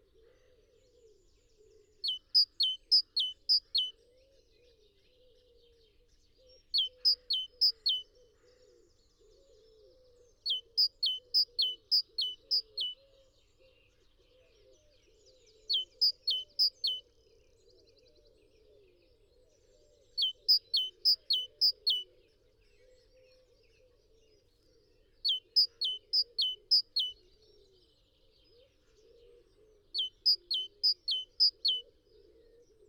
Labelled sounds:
Great Tit (Parus major)
- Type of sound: song